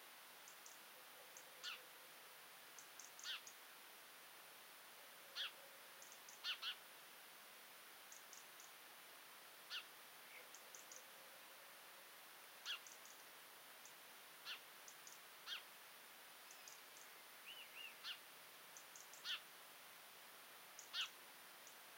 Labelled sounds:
House Sparrow (Passer domesticus)
- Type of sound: song